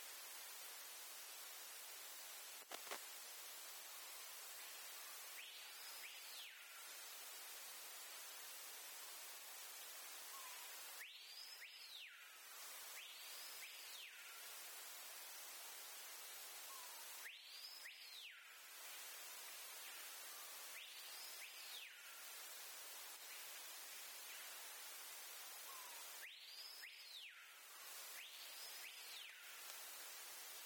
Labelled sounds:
Screaming Piha (Lipaugus vociferans)
- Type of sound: song